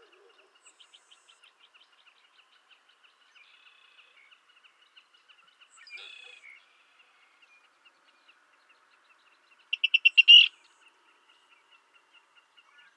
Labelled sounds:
Virginia Rail (Rallus limicola)
- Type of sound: call